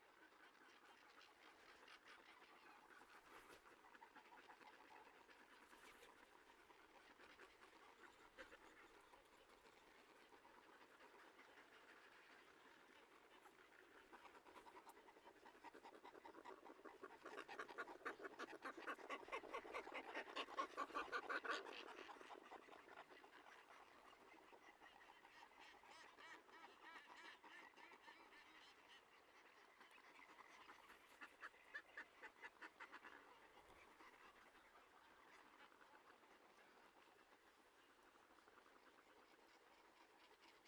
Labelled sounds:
Antarctic Petrel (Thalassoica antarctica)